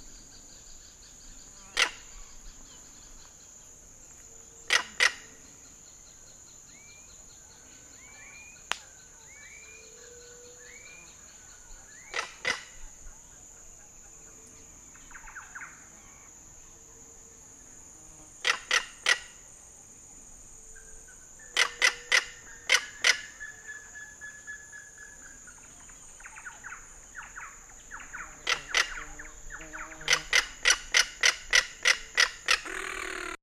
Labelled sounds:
Crested Caracara (Caracara plancus)
- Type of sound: song